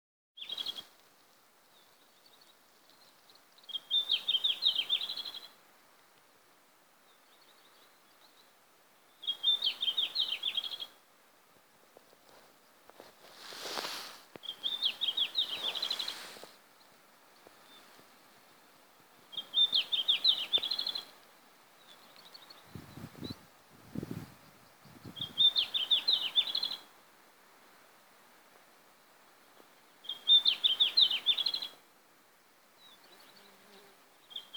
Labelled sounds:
Red-flanked Bluetail (Tarsiger cyanurus)
- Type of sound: song
- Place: Jilliebe Storbatjevárrie, Arjeplog Municipality, Norrbottens län, Sweden
- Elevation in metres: 750
- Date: 2019-07-02 07:38
- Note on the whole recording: Southern slope of the mountain. A young (second calendar year) male is singing. This is the other bird you can hear in the background of XC484789